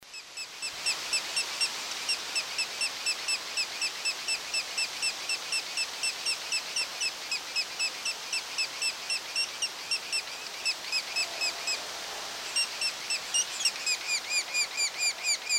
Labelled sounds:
Red-naped Sapsucker (Sphyrapicus nuchalis)
- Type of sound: begging call
- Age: juvenile
- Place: Fire Brand Pass trail, GNP, Glacier County, Montana, United States
- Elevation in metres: 1600
- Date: 2017-07-23 11:46